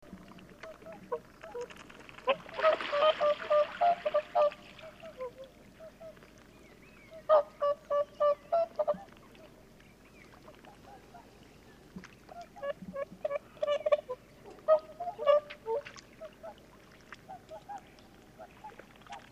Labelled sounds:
Whooper Swan (Cygnus cygnus)
- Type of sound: call, song
- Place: Karinkanta, Siikajoki, Raahe, Northern Ostrobothnia, Finland
- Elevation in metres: 0
- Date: 2010-04-10 18:45
- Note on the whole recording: some paired individuals within a group of 34 birds feeding on a flooded field showing restrained courtship behaviour. Starting rather quietly, getting steadily louder. Recording Equipment: Telinga Pro7 + Tascam HDP2